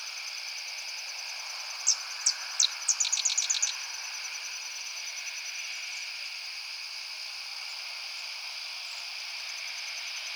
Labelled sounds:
Sedge Wren (Cistothorus stellaris)
- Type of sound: song